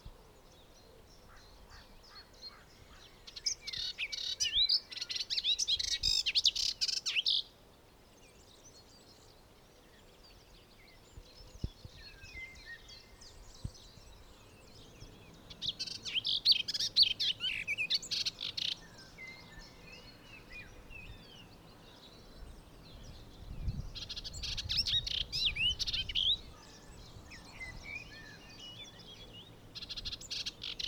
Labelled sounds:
Melodious Warbler (Hippolais polyglotta)
- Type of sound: song